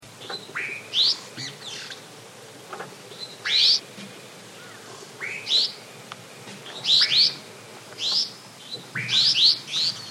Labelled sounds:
White-winged Swallow (Tachycineta albiventer)
- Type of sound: call
- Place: Flor d'Oro, Noel Kempff Mercado NP, Santa Cruz, Bolivia
- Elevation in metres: 200
- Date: 2001-10-05 9:00
- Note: At the water edge